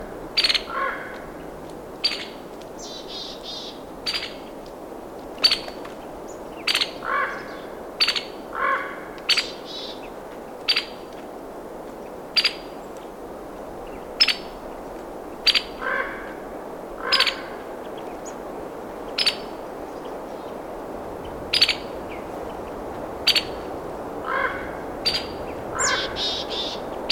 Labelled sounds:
White-headed Woodpecker (Leuconotopicus albolarvatus)
- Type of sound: call
- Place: Frazier Mountain Spring, Ventura County, California, United States
- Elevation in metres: 2400
- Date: 2018-09-23 10:35
- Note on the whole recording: Recorded in moderately windy conditions, at a range of about 7 meters, in open Jeffrey pine forest. Equipment: Sony PCM-M10 recorder and a Sennheiser ME67 microphone. Edits to the file: trimmed and normalized to -3 dB, which increased the volume slightly